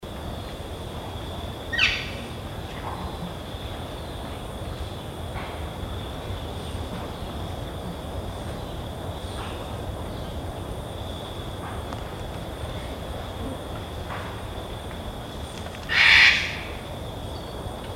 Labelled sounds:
Eclectus Parrot (Eclectus roratus)
- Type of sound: call
- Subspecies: solomonensis
- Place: Tawaitara 3 km E Kirakira, Makira, Solomon Islands
- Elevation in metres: 20
- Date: 2006-11-23 06:15
- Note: Tape ref. A 159-161